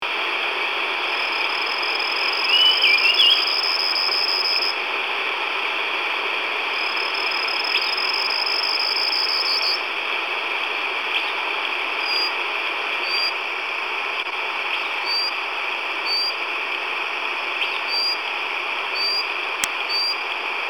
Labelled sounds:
Plumbeous Water Redstart (Phoenicurus fuliginosus)
- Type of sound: call
- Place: Sumprabum (near Hpunrang), Myitkyina, Kachin, Myanmar
- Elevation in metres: 240
- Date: 2009-02-05 08:30